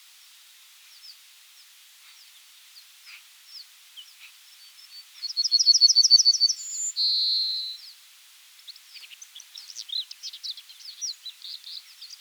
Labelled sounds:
Pine Bunting (Emberiza leucocephalos)
- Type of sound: song